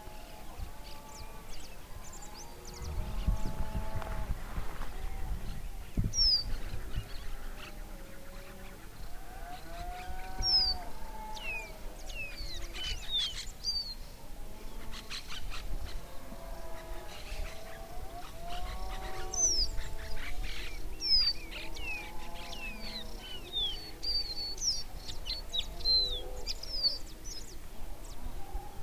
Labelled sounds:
Tawny-bellied Seedeater (Sporophila hypoxantha)
- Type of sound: song